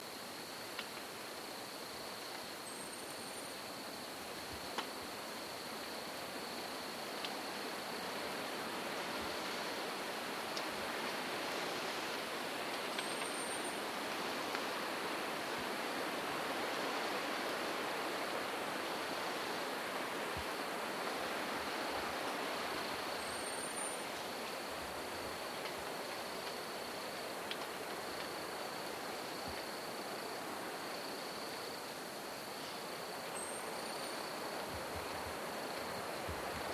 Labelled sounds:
Timor Stubtail (Urosphena subulata)
- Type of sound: high pitch psee
- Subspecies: subulata
- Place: Mt Laritame, Baucau, East Timor
- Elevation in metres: 1280
- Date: 2008-05-17 09:00